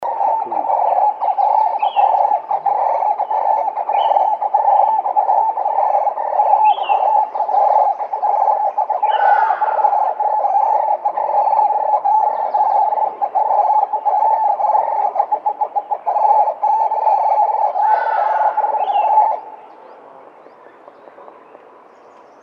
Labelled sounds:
Ross's Turaco (Tauraco rossae)
- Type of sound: song
- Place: Rondo Retreat garden and nearby trail system, Kakamega Forest, Kakamega County, Kenya
- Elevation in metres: 1600
- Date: 2018-11-22 12:37